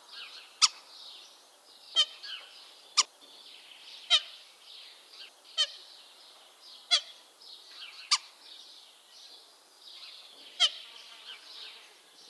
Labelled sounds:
Common Starling (Sturnus vulgaris)